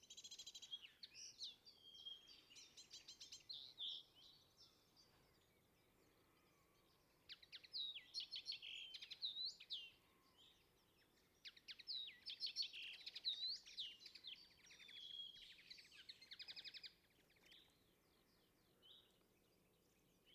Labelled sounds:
Common Linnet (Linaria cannabina)
- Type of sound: song